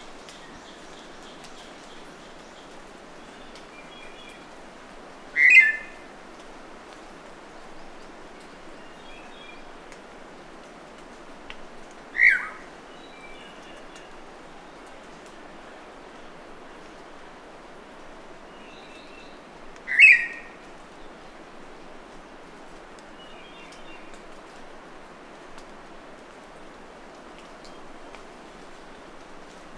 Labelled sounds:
Amami Thrush (Zoothera major)
- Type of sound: song